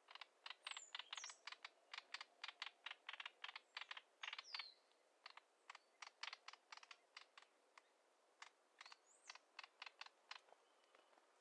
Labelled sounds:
Plain-tailed Wren (Pheugopedius euophrys)